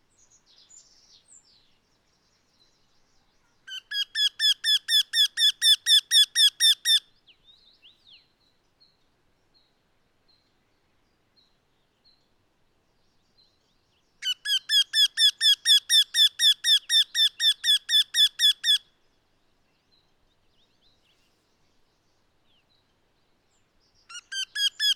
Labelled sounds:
Eurasian Wryneck (Jynx torquilla)
- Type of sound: song